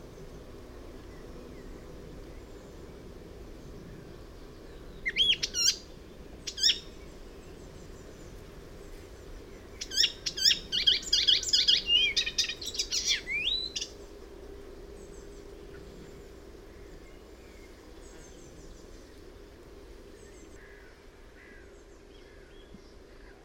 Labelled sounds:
Icterine Warbler (Hippolais icterina)
- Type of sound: song